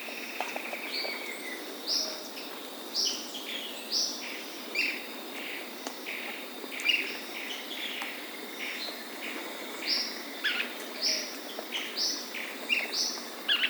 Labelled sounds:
Short-crested Flycatcher (Myiarchus ferox)
- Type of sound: song